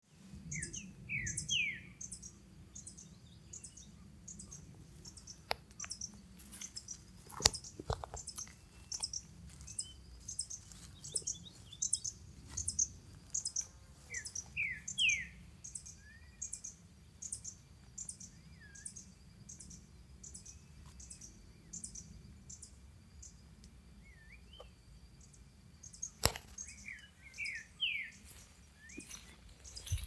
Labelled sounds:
Streaked Saltator (Saltator striatipectus)
- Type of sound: song
- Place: Laguna Pedro Palo, Cundinamarca, Colombia
- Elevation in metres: 2000
- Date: 2019-08-09 13:00